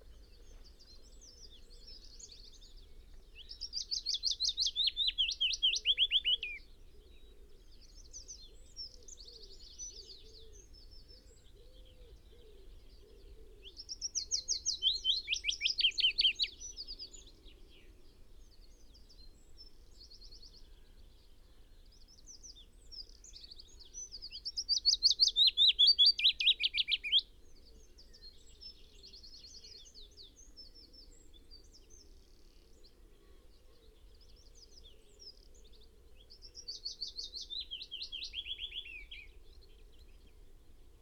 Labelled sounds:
Willow Warbler (Phylloscopus trochilus)
- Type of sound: song